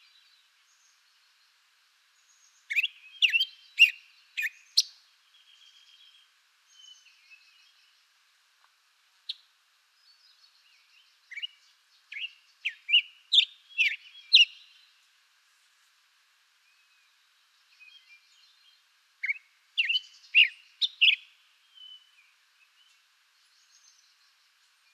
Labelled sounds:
Hepatic Tanager (Piranga hepatica)